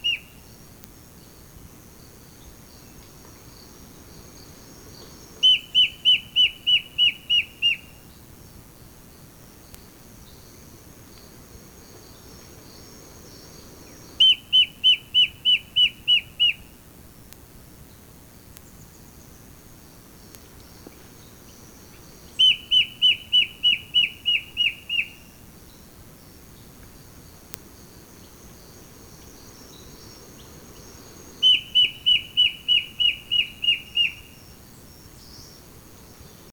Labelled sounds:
Zeledon's Antbird (Percnostola zeledoni)
- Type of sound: song